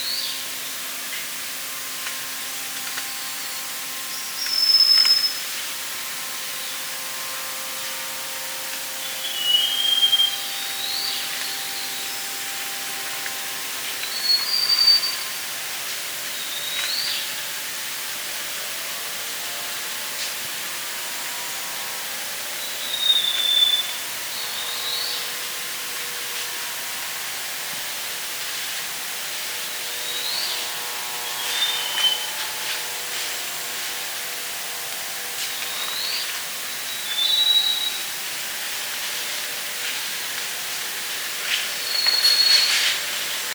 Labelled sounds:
Mountain Tailorbird (Phyllergates cucullatus)
- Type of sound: song